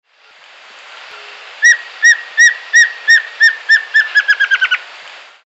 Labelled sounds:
Plain Antvireo (Dysithamnus mentalis)
- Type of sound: call
- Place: Iguazu National Park, Misiones, Argentina